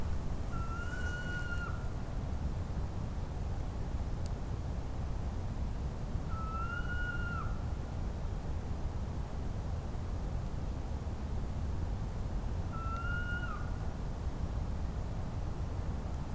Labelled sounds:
Northern Saw-whet Owl (Aegolius acadicus)
- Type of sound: alarm call, call
- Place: Northborough, Worcester County, Massachusetts, United States
- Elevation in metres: 80
- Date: 2015-01-06 18:00
- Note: Quite a good year for NSWO here. A local patch, very calm and quiet (15 deg f). Birds using field edges lined with dense small pines. Quite an array of sounds heard this evening. This bird buzzed me twice and I was able to see it against the sky as it flew by. Bird responded to 'scream' tapes